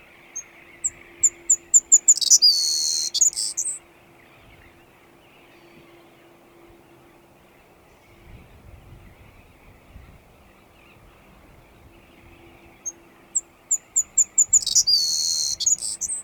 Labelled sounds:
Savannah Sparrow (Passerculus sandwichensis)
- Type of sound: song